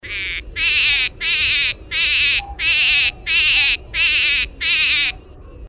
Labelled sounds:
Large Grey Babbler (Argya malcolmi)
- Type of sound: call
- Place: Takari, Sangli, Maharashtra, India
- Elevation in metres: 750
- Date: 1998-10-10 10:30
- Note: Single bird calling